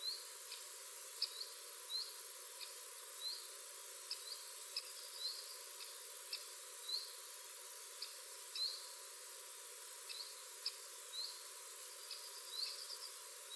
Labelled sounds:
Common Chiffchaff (Phylloscopus collybita)
- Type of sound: call